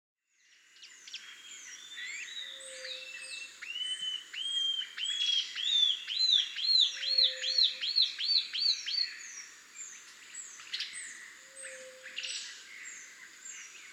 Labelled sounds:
Grey Antwren (Myrmotherula menetriesii)
- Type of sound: song
- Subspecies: cinereiventris
- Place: Mozeskreek area, W Suriname, Suriname
- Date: 2014-03-14 10:00